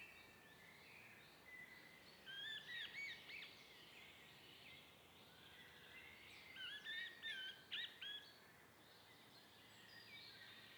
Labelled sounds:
Common Blackbird (Turdus merula)